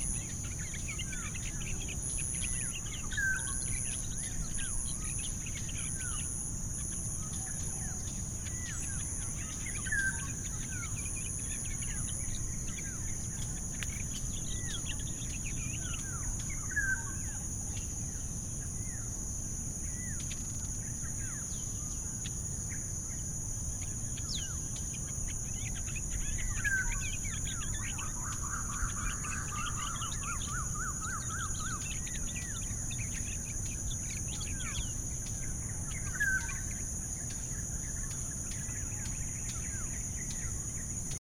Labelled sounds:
Booted Warbler (Iduna caligata)